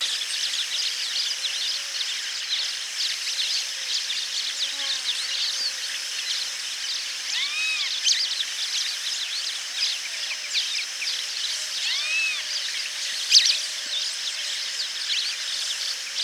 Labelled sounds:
Orange-fronted Yellow Finch (Sicalis columbiana)
- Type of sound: call
- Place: Rio Araguaia, Parque Estadual do Cantão, Pium, Tocantins, Brazil
- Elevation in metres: 160
- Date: 2000-01-20 6:11
- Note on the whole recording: DCB 303-4b